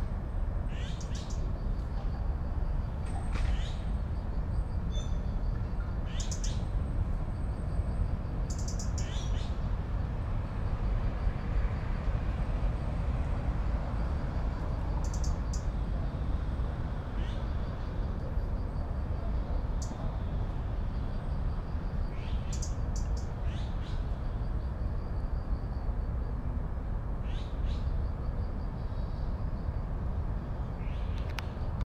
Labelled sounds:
Slaty-blue Flycatcher (Ficedula tricolor)
- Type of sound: call
- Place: Beijing, Tsinghua University Campus, China
- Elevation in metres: 50
- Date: 2015-09-11 14:00
- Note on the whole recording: First for Beijing. Female-type bird, probably ssp. diversa